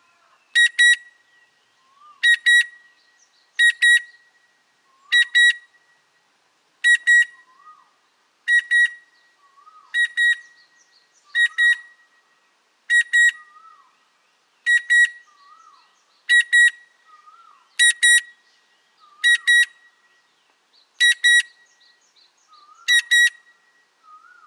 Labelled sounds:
Chestnut-winged Cuckoo (Clamator coromandus)